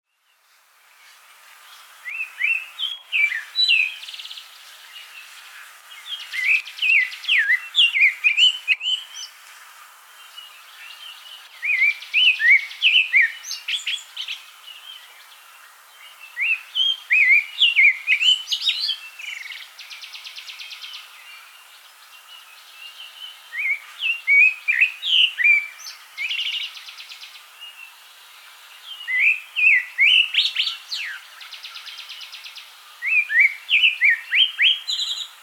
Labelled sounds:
Abyssinian Thrush (Turdus abyssinicus)
- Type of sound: song
- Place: Mgahinga National Park, Kisoro, Uganda
- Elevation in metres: 2400
- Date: 2015-02-24 05:55